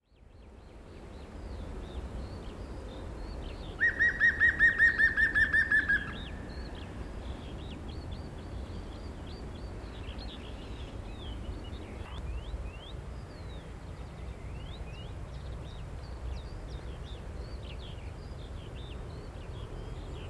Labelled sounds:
European Green Woodpecker (Picus viridis)
- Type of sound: drumming, song
- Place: Berlin, Berlin, Germany
- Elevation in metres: 70
- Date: 2010-04-01 00:00
- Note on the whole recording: Song and soft drum. Green Woodpeckers do not drum much at all!